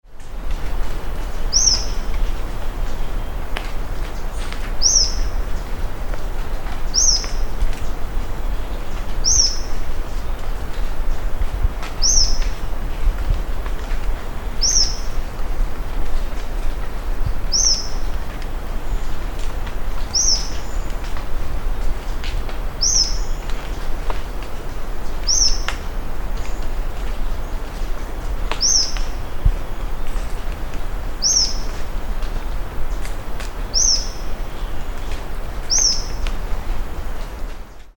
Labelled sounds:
White-fronted Tyrannulet (Phyllomyias zeledoni)
- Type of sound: call?
- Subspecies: leucogonys
- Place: Cumbre Garrafón, Cusco, Peru
- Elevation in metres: 800
- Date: 2008-06-01 08:40